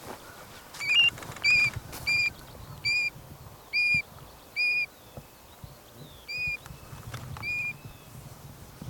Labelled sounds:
European Golden Plover (Pluvialis apricaria)
- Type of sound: flight call
- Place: Bossieu, Isère, Auvergne-Rhône-Alpes, France
- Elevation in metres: 380
- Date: 2021-04-23 08:30